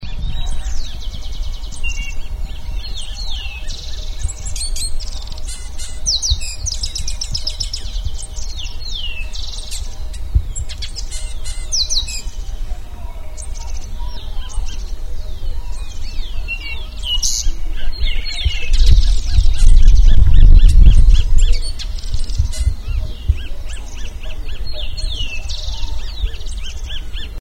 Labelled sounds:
Black-and-white Seedeater (Sporophila luctuosa)
- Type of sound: song
- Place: San Bernardo (Cundinamarca), Colombia
- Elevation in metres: 2500
- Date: 2008-08-03 07:07